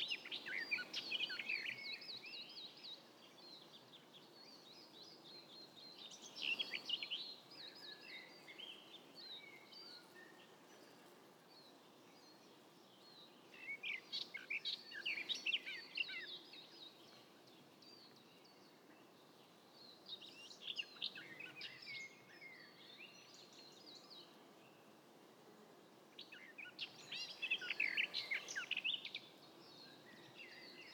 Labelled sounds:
Garden Warbler (Sylvia borin)